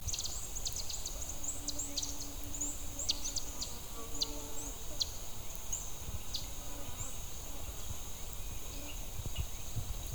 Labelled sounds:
Paradise Tanager (Tangara chilensis)
- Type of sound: song
- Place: Cucuy road north of Sao Gabriel da Cachoeira, Amazonas, Brazil
- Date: 2006-07-24 16:00
- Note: ID certainty 100%. (Archiv. tape 394 side A track 20 seq. B)